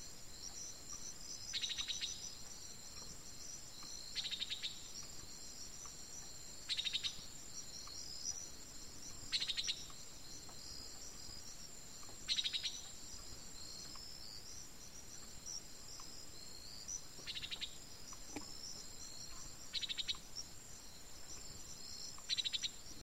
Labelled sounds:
Antillean Nighthawk (Chordeiles gundlachii)
- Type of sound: song